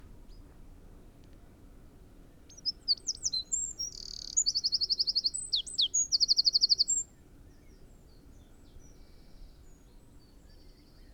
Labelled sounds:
Eurasian Wren (Troglodytes troglodytes)
- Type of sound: song
- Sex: male
- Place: Ryedale District (near Helperthorpe), North Yorkshire, England, United Kingdom
- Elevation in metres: 80
- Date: 2014-05-02 07:25
- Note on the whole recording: Wren song ... not filtered ... parabolic ... breezy ... background noise